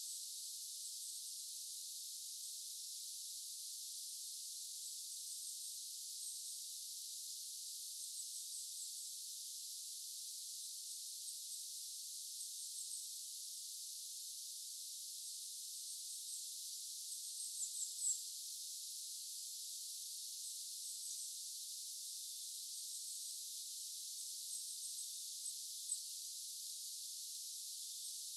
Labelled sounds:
Goldcrest (Regulus regulus)
- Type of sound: call